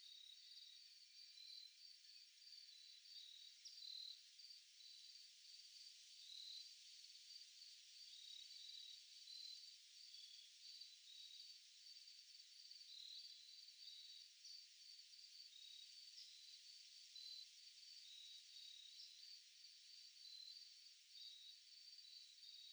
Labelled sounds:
Eastern Phoebe (Sayornis phoebe)
- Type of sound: call